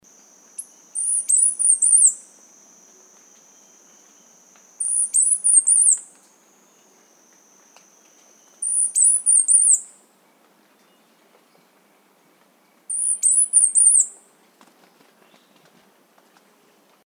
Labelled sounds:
Chestnut-capped Brushfinch (Arremon brunneinucha)
- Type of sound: song
- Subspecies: frontalis
- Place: Tandayapa Bird Lodge, Tandayapa Valley, Pichincha, Ecuador
- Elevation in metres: 1860
- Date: 2000-11-25 08:15